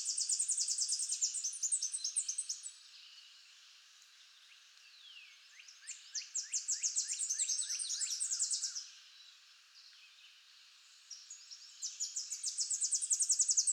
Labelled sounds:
Tennessee Warbler (Leiothlypis peregrina)